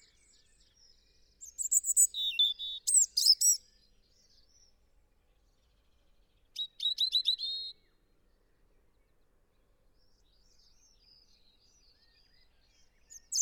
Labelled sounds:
European Robin (Erithacus rubecula)
- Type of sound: song